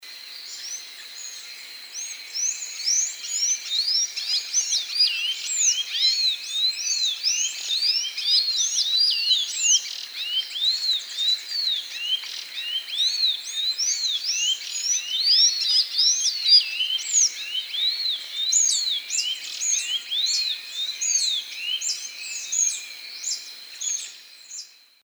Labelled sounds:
Azure-shouldered Tanager (Thraupis cyanoptera)
- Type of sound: Song
- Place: Reserva Biológica A. Ruschi, ES, Brazil
- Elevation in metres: 750
- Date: 1998-10-27 06:36